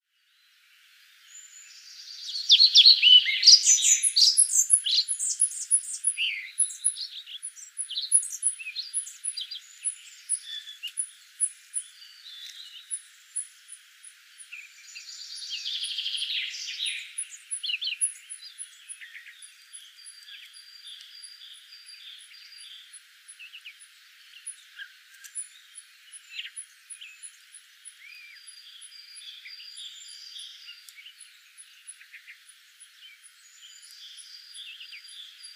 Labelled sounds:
European Pied Flycatcher (Ficedula hypoleuca)
- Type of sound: subsong
- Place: Riesewohld, Dithmarschen, Schleswig-Holstein, Germany
- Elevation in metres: 23
- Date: 2011-04-28
- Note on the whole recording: in mixed dedicuous forest. 11-KHz-calls alternating with much deeper phrases. Same spec. as XC76914